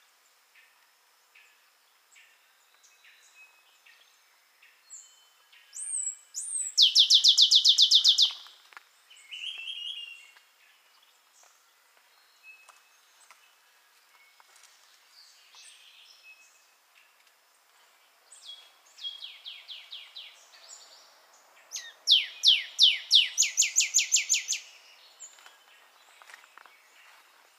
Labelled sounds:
Green-backed Sparrow (Arremonops chloronotus)